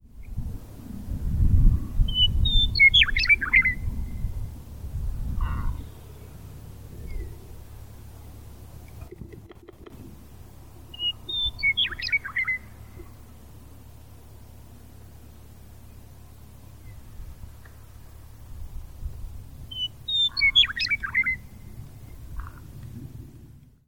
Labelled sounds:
Western Meadowlark (Sturnella neglecta)
- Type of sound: song
- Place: Davis Wetlands, Yolo County, CA, United States
- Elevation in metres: 0
- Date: 2020-03-19 16:30